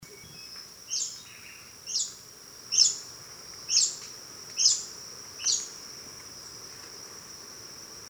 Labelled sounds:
White-whiskered Hermit (Phaethornis yaruqui)
- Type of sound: call
- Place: Pichincha: Maquipucuna at 1350 m, Ecuador
- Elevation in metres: 1350
- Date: 1993-03-30 9:10